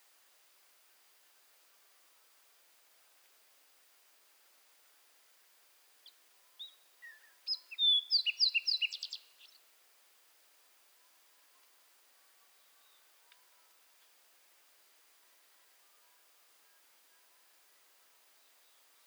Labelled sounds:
Thick-billed Fox Sparrow (Passerella megarhyncha)
- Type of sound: song